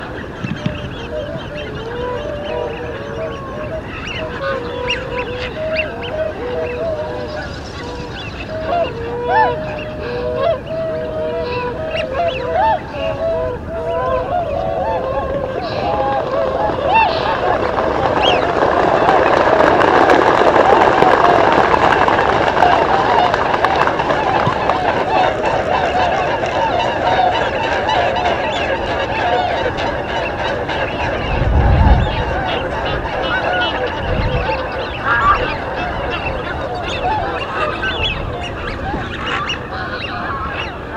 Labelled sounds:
Tundra Swan (Cygnus columbianus)
- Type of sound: call
- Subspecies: bewickii
- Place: Natuurgebied Willeskop. (near Oudewater), Oudewater, Utrecht, Netherlands
- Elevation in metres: 0
- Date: 2021-01-23 08:15
- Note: A departing flock